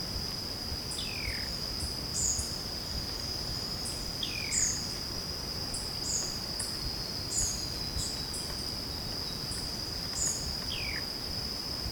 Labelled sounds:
Spot-backed Antshrike (Hypoedaleus guttatus)
- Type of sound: call
- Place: PP Urugua-i, Misiones, Argentina
- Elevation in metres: 320
- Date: 2019-04-02 09:30